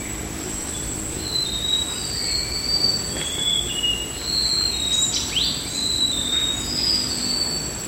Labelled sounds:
Golden-bellied Gerygone (Gerygone sulphurea)
- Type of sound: song
- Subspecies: sulphurea
- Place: Kuala Selangor, Selangor, Malaysia
- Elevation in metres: 20
- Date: 2014-07-23 10:00